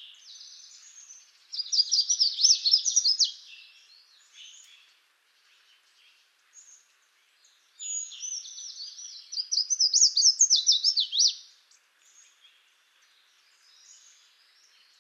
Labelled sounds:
Red-faced Warbler (Cardellina rubrifrons)
- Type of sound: song